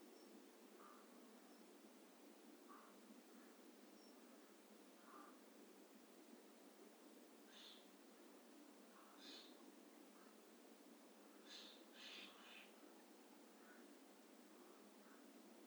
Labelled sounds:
Eurasian Jay (Garrulus glandarius)
- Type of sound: call